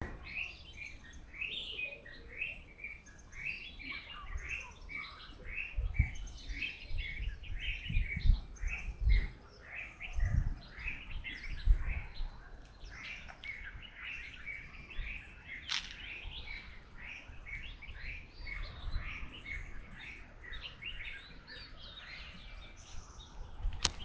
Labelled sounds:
Chinese Bamboo Partridge (Bambusicola thoracicus)
- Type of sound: call
- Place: Guang Zhou Shi, Guang Dong Sheng, China
- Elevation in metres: 300
- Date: 2019-03-20 10:30